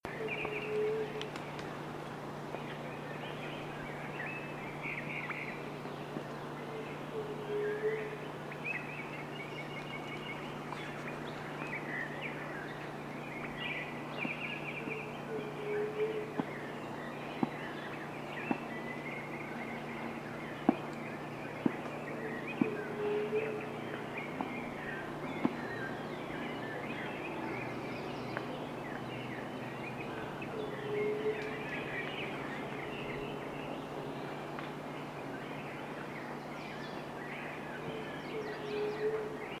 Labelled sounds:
White-tipped Dove (Leptotila verreauxi)
- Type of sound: call
- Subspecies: fulviventris
- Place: El Astillero, Reserva Comunal, San Bartolomé Milpas Altas, Sacatepequez, Guatemala
- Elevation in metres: 2300
- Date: 2013-04-19 09:00